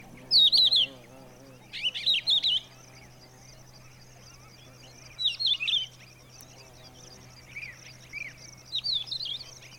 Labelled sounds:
Crested Lark (Galerida cristata)
- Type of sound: song
- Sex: male
- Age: adult
- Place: Kataba1 (near Guirio), Bignona, Région de Ziguinchor, Senegal
- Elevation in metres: 0
- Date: 2023-12-11 11:00
- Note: Song in flight.+6dB